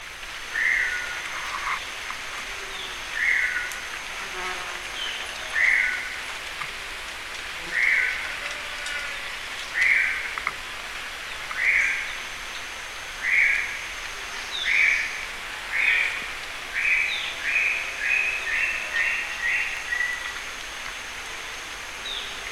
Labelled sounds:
Brown Tinamou (Crypturellus obsoletus)
- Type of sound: song
- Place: Finca Monteverde at Olinda II, Merida, Venezuela
- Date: 2000-07-26 10:00
- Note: ID certainty 100%. (Archiv. tape 113 side A track 8 seq. A)